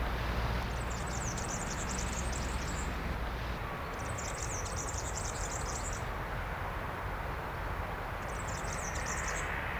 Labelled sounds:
European Serin (Serinus serinus)
- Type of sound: song
- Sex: male
- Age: adult
- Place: Saint-Clément-des-Baleines, Charente-Maritime, Nouvelle-Aquitaine, France
- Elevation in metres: 0
- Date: 2022-02-27 13:38